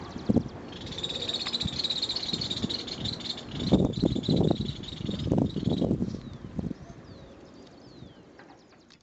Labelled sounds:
Bogota Rail (Rallus semiplumbeus)
- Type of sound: song
- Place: Humedal Jaboque, Bogotá, Colombia
- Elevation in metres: 2500
- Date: 2016-04-08 08:00